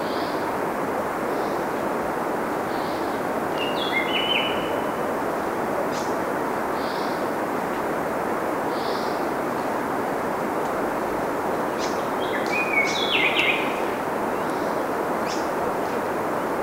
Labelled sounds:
Lesser Racket-tailed Drongo (Dicrurus remifer)
- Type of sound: song
- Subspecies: tectirostris
- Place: Zhemgang, Bhutan
- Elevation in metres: 1900
- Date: 2012-11-11 08:00